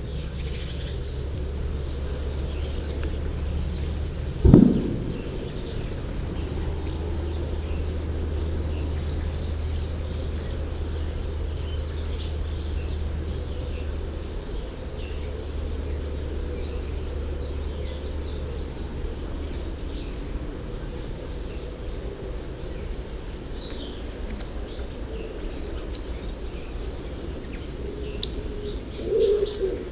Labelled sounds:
Spotted Flycatcher (Muscicapa striata)
- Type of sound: begging call